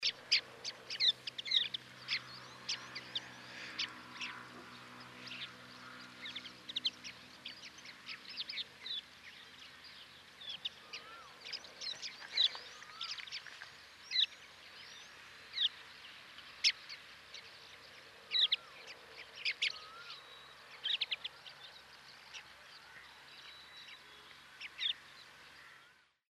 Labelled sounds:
Greater Short-toed Lark (Calandrella brachydactyla)
- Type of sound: call
- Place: Roopvas, India
- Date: 2019-04-07 16:30
- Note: Calls of a large flock of some 50 birds, mainly vocalizing when making short flights